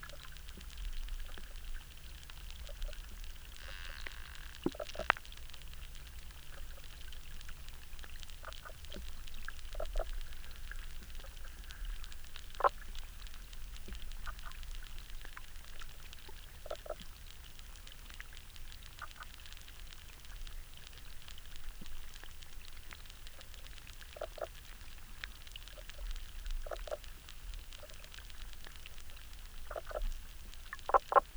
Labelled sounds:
Common Spadefoot (Pelobates fuscus)
- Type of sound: advertisement call